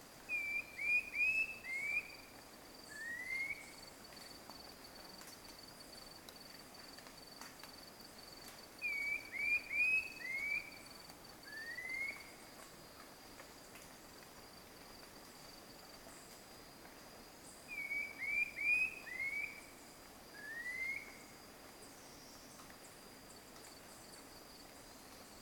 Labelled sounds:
Flutist Wren (Microcerculus ustulatus)